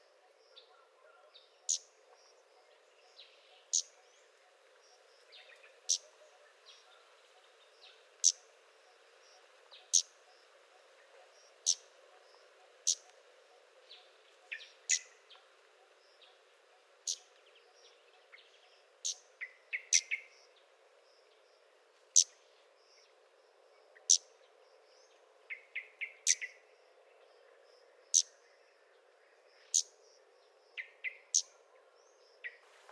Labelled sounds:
Scarlet-headed Flowerpecker (Dicaeum trochileum)
- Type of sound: call